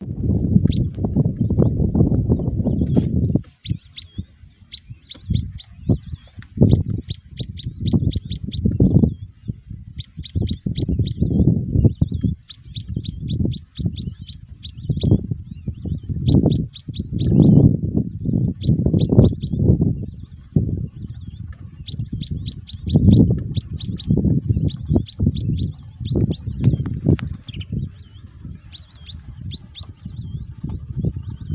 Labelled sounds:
Rufous-naped Lark (Mirafra africana)
- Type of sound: call
- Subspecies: athi
- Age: adult
- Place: Nairobi National Park, Kenya
- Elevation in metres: 1500
- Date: 2021-09-15 14:55
- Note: on top of a bush